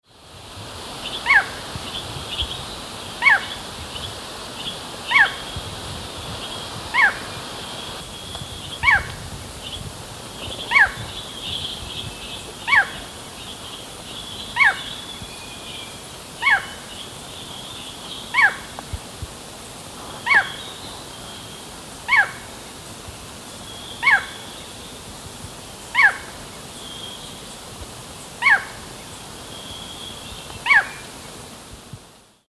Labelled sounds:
Barred Forest Falcon (Micrastur ruficollis)
- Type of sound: song
- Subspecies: interstes
- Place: Pichincha: Tandayapa ridge 3 km SSW Tandayapa, Ecuador
- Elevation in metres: 2100
- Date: 1999-06-06